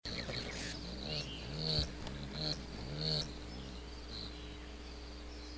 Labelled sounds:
Black-chinned Hummingbird (Archilochus alexandri)
- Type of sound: shuttle display
- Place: Portal, Arizona, United States
- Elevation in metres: 1400
- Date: 2011-07-12 07:02
- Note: brief (but clear) shuttle display